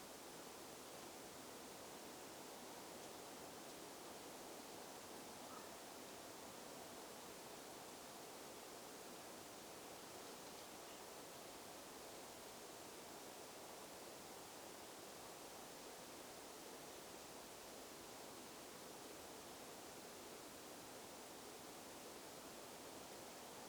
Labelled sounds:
Western Barn Owl (Tyto alba)
- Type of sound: nocturnal flight call